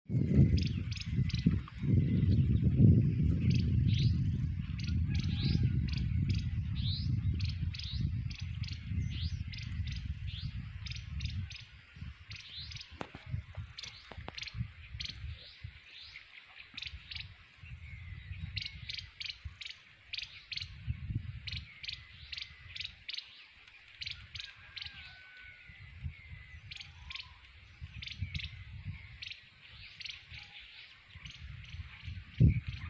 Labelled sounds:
Winding Cisticola (Cisticola marginatus)
- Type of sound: call
- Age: adult
- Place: Mandegee farm, oloitoktok, Kenya
- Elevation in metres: 1500
- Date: 2020-11-26 8:54
- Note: bird on top of a small tree